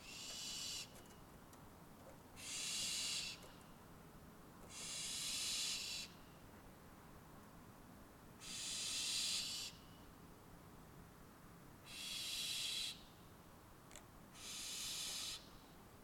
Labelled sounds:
Western Barn Owl (Tyto alba)